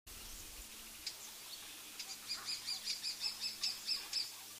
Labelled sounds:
Lesser Spotted Woodpecker (Dryobates minor)
- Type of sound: song
- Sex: male
- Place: vado del río quema, aznalcázar, sevilla, andalucía, Spain
- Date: 2016-02-24
- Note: Grabación recogida por audiotrampeo en un bosque galería de álamos, que recién empiezan a brotar, con una gran fronda en su base de herbáceas y zarzamoras. Cerca está el famoso vado del río Quema que tiene gran afluencia humana por las peregrinaciones del Rocío y un bosque abierto de árboles variados